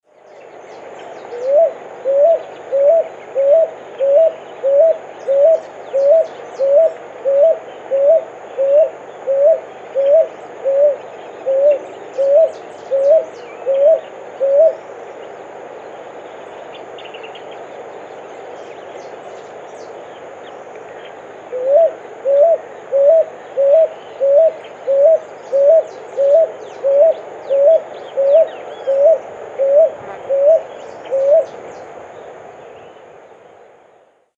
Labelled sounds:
Picui Ground Dove (Columbina picui)
- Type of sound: song
- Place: Ecilda Paulier, San Jose, Uruguay
- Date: 2004-01-20